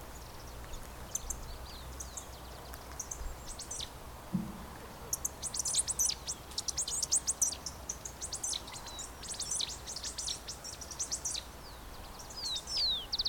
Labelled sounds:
Pampa Finch (Embernagra platensis)